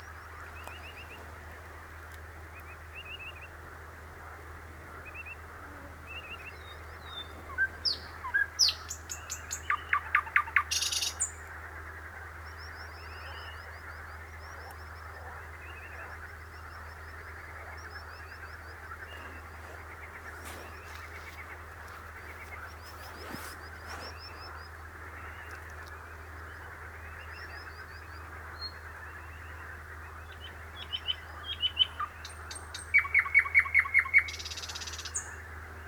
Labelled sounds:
Thrush Nightingale (Luscinia luscinia)
- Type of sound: song